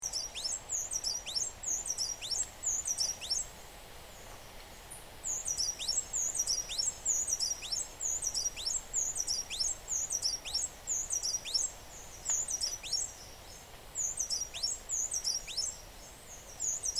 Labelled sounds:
Little Hermit (Phaethornis longuemareus)
- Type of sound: song
- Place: Plantage de Vier Hendrikken, Suriname
- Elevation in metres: 1
- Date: 2010-02-25 11:30
- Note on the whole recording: three birds singing in a lek in the undergrowth of secondary forest on an old plantation